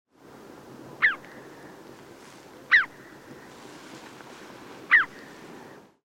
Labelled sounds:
Red-billed Chough (Pyrrhocorax pyrrhocorax)